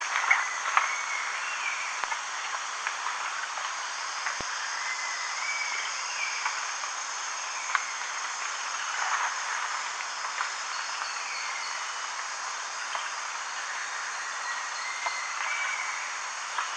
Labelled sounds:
Cinnamon Attila (Attila cinnamomeus)
- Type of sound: song
- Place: Sani Lodge, Sucumbíos, Ecuador
- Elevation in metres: 240
- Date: 2012-03-30 17:30
- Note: three song strophes (each a three-note whistle increasing in pitch)